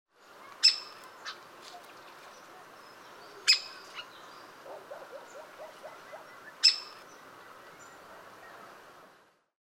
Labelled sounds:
Brown-fronted Woodpecker (Dendrocoptes auriceps)
- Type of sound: call
- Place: Baijnath, Uttarakhand, India
- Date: 2019-04-15 17:00